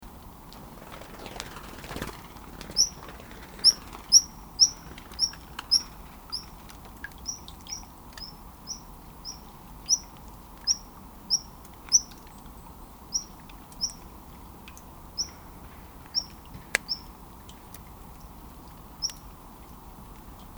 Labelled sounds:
Black Redstart (Phoenicurus ochruros)
- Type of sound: call
- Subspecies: gibraltariensis
- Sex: male
- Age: adult
- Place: Bad Tölz-Wolfratshausen (near Jachenau), Oberbayern, Bayern, Germany
- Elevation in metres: 850
- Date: 2020-02-19 11:00
- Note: and road noise